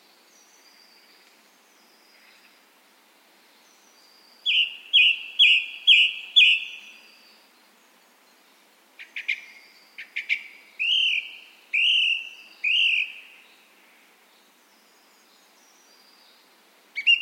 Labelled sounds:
Song Thrush (Turdus philomelos)
- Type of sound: song